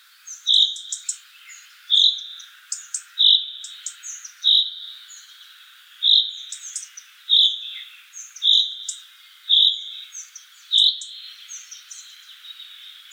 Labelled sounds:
Spotted Flycatcher (Muscicapa striata)